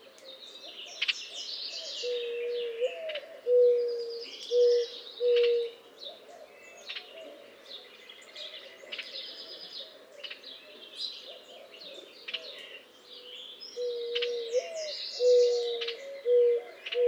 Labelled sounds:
Mourning Dove (Zenaida macroura)
- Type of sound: song